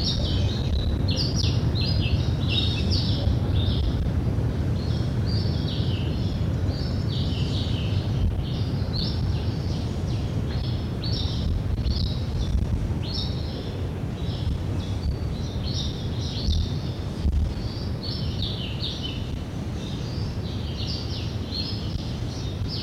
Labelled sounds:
Micronesian Myzomela (Myzomela rubratra)
- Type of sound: dawn chorus